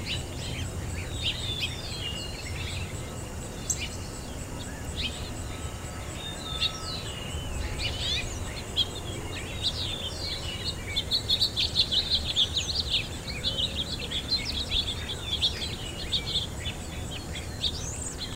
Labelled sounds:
House Finch (Haemorhous mexicanus)